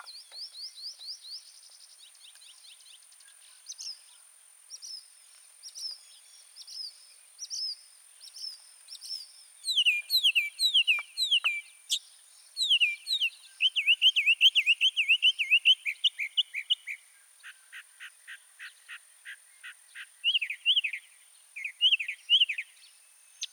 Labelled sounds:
Northern Mockingbird (Mimus polyglottos)
- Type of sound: song